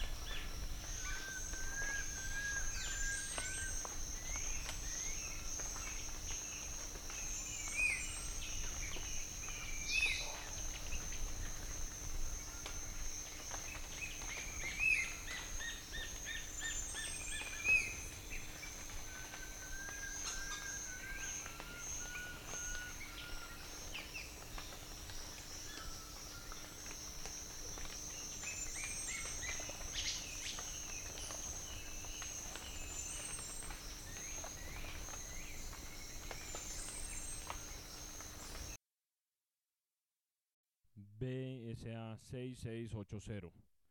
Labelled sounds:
White-flanked Antwren (Myrmotherula axillaris)